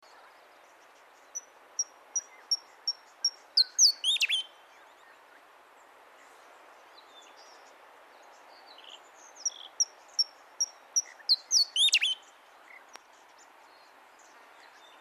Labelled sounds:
Rufous Bristlebird (Dasyornis broadbenti)
- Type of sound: song
- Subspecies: caryochrous
- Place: Loch Ard Gorge, VIC, Australia
- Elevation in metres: 25
- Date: 2009-11-04